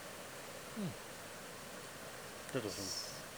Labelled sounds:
Macpherson's Striped Bush-cricket (Odontura macphersoni)
- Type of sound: calling song
- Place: (Extremadura - Cáceres); Puerto de Honduras, 2016-06-26 loc 3, Spain
- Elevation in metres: 1430
- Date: 2016-06-26